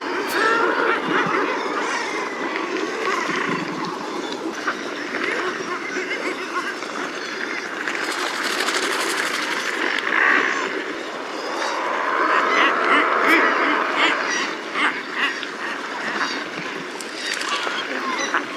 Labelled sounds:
Common Murre (Uria aalge)
- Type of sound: call, song
- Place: Hornøya, Vardø, Finnmark, Norway
- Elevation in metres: 20
- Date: 2012-06-25 04:00
- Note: H4n & Telinga Pro-x stereo